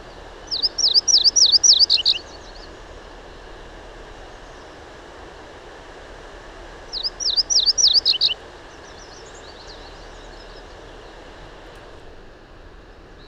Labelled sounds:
MacGillivray's Warbler (Geothlypis tolmiei)
- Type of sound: song